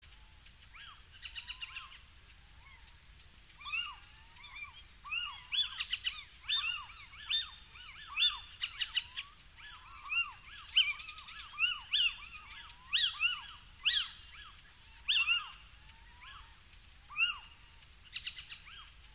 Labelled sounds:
Little Owl (Athene noctua)
- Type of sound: call, song
- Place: dehesa puñana, puebla del río, sevilla, andalucía, Spain
- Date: 2016-02-08